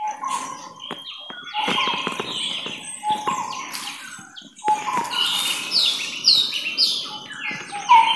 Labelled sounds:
Lineated Barbet (Psilopogon lineatus)
- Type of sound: song
- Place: Chhotkei, Satkosia, Angul, Northern Division, Odisha, India
- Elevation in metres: 200
- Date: 2023-03-20 11:52